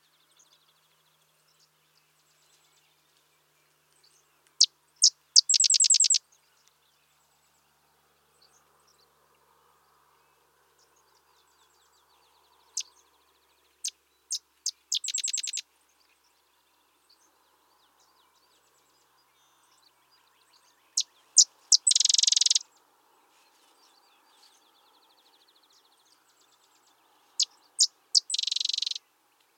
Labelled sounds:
Sedge Wren (Cistothorus stellaris)